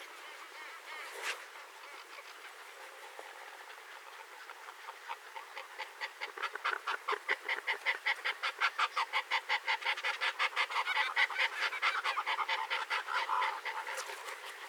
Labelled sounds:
Antarctic Petrel (Thalassoica antarctica)